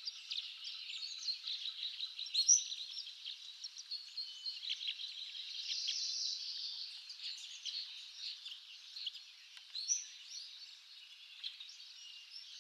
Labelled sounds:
Cassia Crossbill (Loxia sinesciuris)